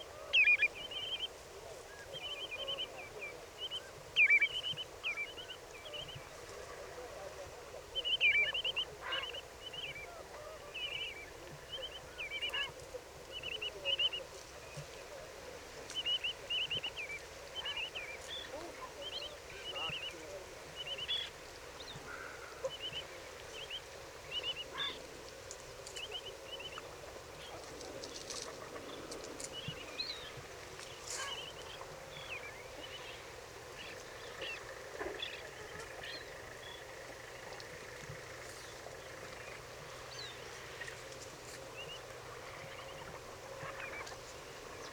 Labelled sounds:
Terek Sandpiper (Xenus cinereus)
- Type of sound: flight call